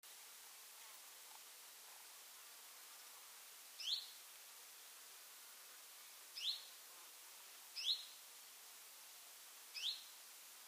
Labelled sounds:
Common Chiffchaff (Phylloscopus collybita)
- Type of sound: call
- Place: la lantejuela, sevilla, andalucía, Spain
- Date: 2016-03-17
- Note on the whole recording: En una higuera que crece dentro de un cortijo semiderrumbado. El edificio se encuentra en un mosaico de olivar, barbecho y cultivo de cereal